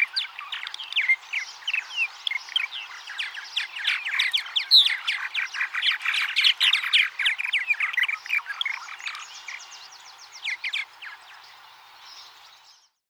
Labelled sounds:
Purple Martin (Progne subis)
- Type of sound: song